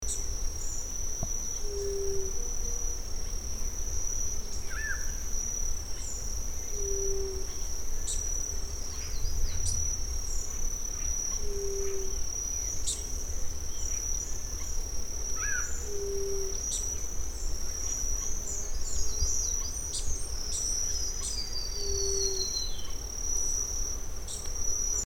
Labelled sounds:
Ruddy Quail-Dove (Geotrygon montana)
- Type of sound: song
- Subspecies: montana
- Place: Forestal Belga (Cruce Caballero), San Pedro, Misiones, Argentina
- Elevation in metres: 420
- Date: 2019-10-10 17:00